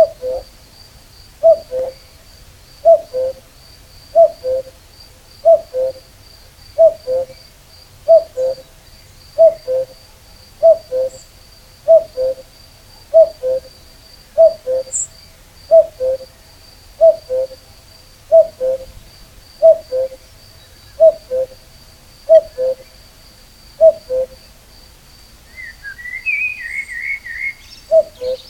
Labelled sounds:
Common Cuckoo (Cuculus canorus)
- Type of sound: song